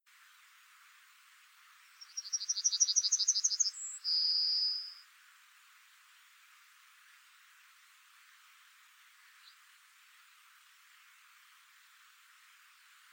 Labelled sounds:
Yellowhammer (Emberiza citrinella)
- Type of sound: song
- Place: Leersum, Utrechtse Heuvelrug, Utrecht, Netherlands
- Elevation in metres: 10
- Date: 2013-07-24 13:41